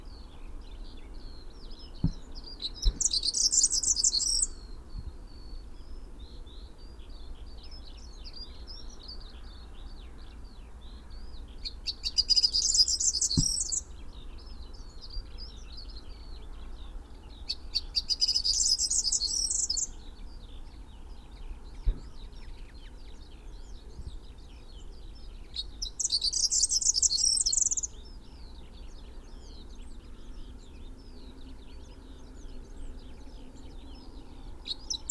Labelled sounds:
Corn Bunting (Emberiza calandra)
- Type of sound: song
- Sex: male
- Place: Ryedale District (near West Lutton), North Yorkshire, England, United Kingdom
- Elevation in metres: 100
- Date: 2012-03-21 06:54
- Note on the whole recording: Corn bunting soundscape ... not filtered ... parabolic ... bird scarers and traffic